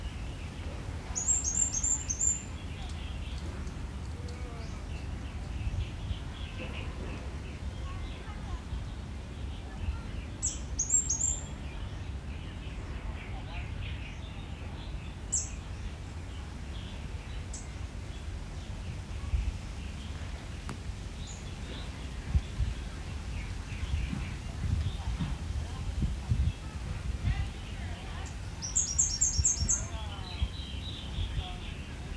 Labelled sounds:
Scarlet-backed Flowerpecker (Dicaeum cruentatum)
- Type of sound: call, song
- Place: Luhuitou Park, Sanya, Hainan, China
- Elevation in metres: 90
- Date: 2023-02-13 10:00